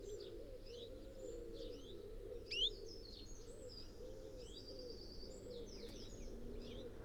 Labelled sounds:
Common Chiffchaff (Phylloscopus collybita)
- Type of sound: call
- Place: Ryedale District (near Helperthorpe), North Yorkshire, England, United Kingdom
- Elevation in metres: 80
- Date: 2016-07-17 05:27